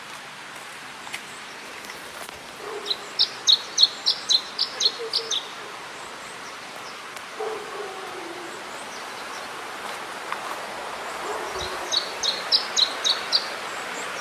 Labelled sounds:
Canary Islands Chiffchaff (Phylloscopus canariensis)
- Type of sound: song
- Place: Taganana, Santa Cruz de Tenerife, Canarias, Spain
- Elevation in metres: 100
- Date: 2022-12-03 17:30